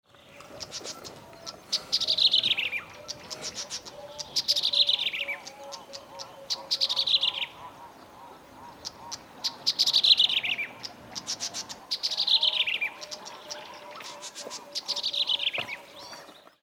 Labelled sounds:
Boran Cisticola (Cisticola bodessa)
- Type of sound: song
- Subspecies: bodessa
- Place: Kolol Viewpoint, Tambach Escarpment, Kenya
- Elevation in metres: 1600
- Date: 2017-12-10 08:00